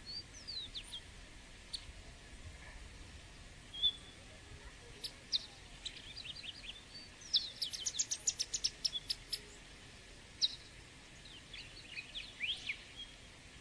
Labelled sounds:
White-bellied Tyrannulet (Serpophaga munda)